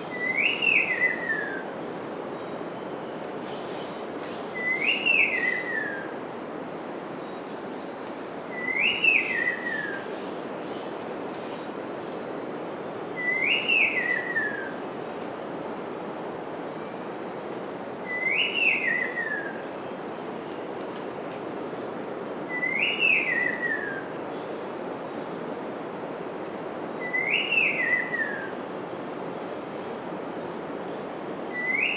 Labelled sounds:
Slate-colored Grosbeak (Saltator grossus)
- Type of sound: song